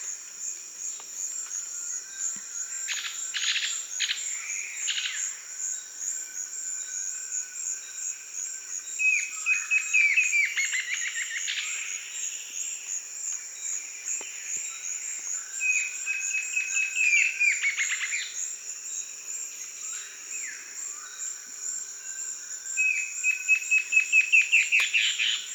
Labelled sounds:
Spix's Warbling Antbird (Hypocnemis striata)
- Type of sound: song